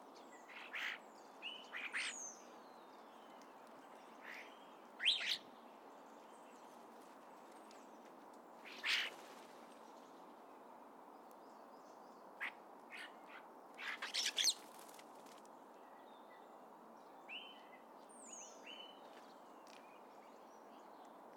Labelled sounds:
Common Starling (Sturnus vulgaris)
- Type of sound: call